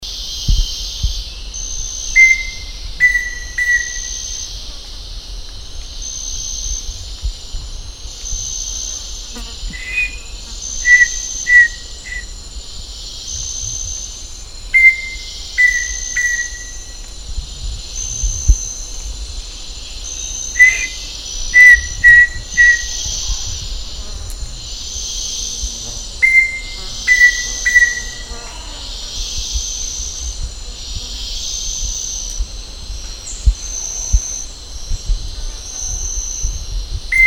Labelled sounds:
Black-faced Antthrush (Formicarius analis)
- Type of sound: song
- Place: El Ceibo Station, Braulio Carrillo National Park, Costa Rica
- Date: 2009-06-12